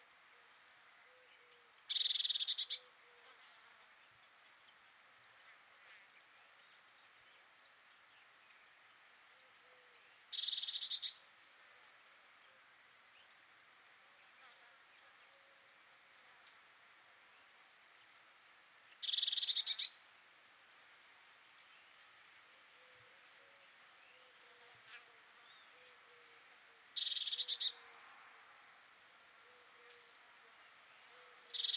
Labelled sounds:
Eurasian Blue Tit (Cyanistes caeruleus)
- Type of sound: alarm call, call
- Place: Chassey, Côte-d'Or, Bourgogne-Franche-Comté, France
- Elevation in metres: 320
- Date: 2023-09-02 08:00